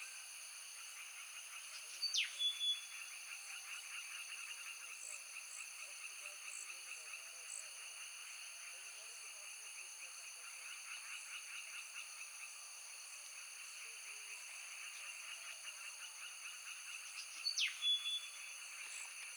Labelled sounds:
White-bellied Thicket Fantail (Rhipidura leucothorax)
- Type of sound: song
- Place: Lumi, Aitape-Lumi District, Sandaun Province, Papua New Guinea
- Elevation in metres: 500
- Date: 2023-06-20 08:30
- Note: Bird heard several times singing from within tall grasses